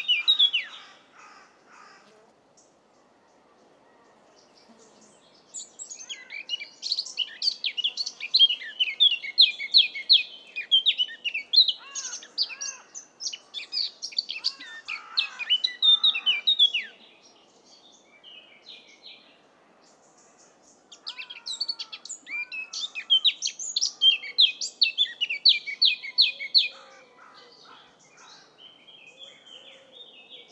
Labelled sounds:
Eurasian Blackcap (Sylvia atricapilla)
- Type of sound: song